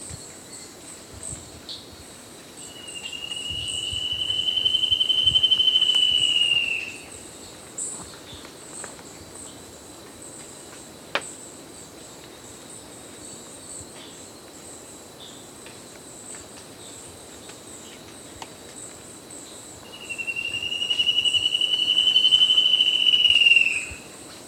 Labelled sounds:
Spot-backed Antshrike (Hypoedaleus guttatus)